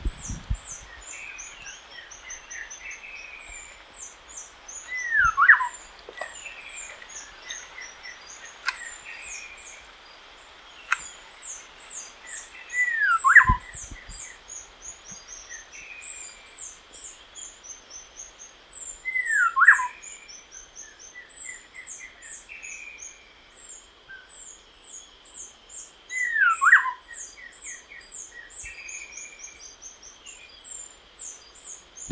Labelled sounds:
Reddish Hermit (Phaethornis ruber)
- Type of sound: song
- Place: Palestina, Baures, Itenez, Beni Department, Bolivia
- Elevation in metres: 170
- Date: 2020-11-01 05:54